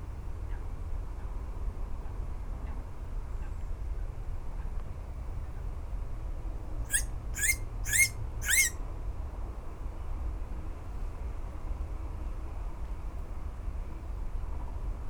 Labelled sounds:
Long-eared Owl (Asio otus)